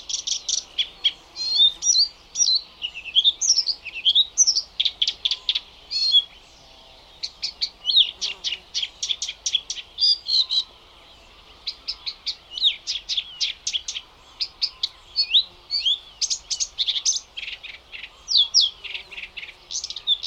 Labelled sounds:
Blyth's Reed Warbler (Acrocephalus dumetorum)
- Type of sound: song